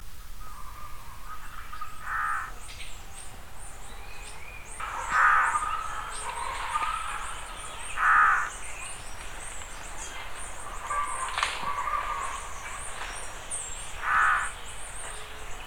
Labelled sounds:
Barred Antshrike (Thamnophilus doliatus)
- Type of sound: call
- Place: Yacambu NP, Lara 1300 -, Venezuela
- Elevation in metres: 1750
- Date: 1997-03-09 11:00